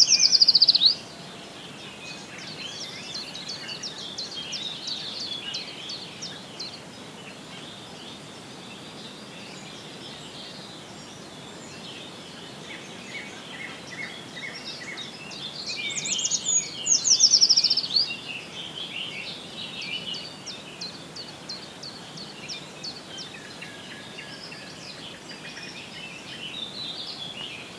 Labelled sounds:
Eurasian Treecreeper (Certhia familiaris)
- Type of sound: song